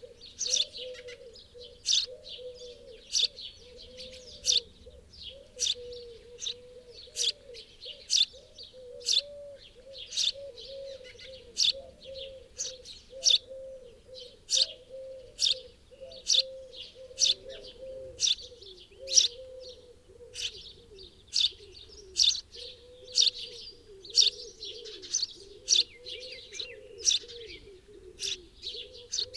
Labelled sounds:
Eurasian Tree Sparrow (Passer montanus)
- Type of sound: call